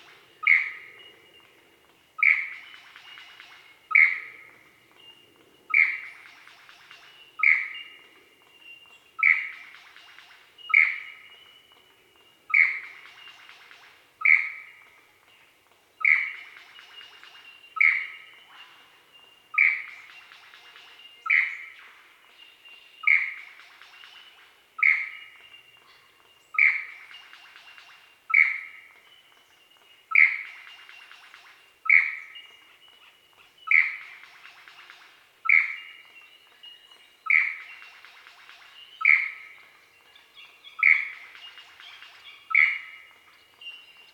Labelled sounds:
Superb Lyrebird (Menura novaehollandiae)
- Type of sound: song